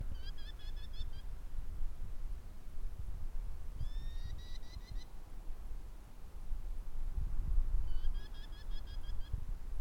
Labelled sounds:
Merlin (Falco columbarius)
- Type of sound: flight call
- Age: adult
- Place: Kilmory, Isle of Rum, Scotland, United Kingdom
- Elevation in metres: 220
- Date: 2021-06-02 18:28